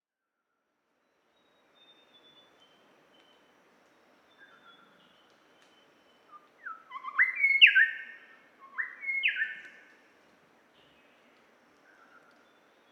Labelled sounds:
Rufous Shrikethrush (Colluricincla rufogaster)
- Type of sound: song
- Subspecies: griseata
- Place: Twin Bridges (near Rossville), Cook Shire, Queensland, Australia
- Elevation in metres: 200
- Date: 2018-09-05 08:00
- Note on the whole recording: Typical song phrases from two birds